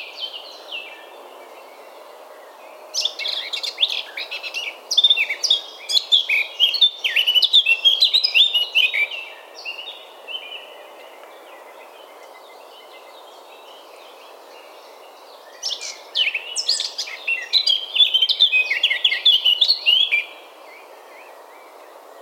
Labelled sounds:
Eurasian Blackcap (Sylvia atricapilla)
- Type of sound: song